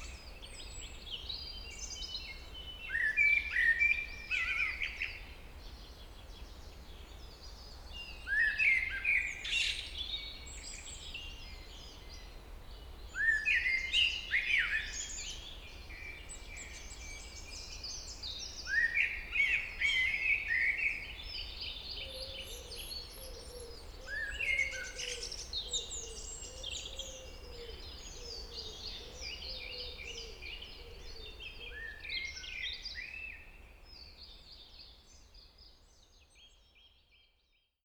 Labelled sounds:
Common Blackbird (Turdus merula)
- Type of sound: song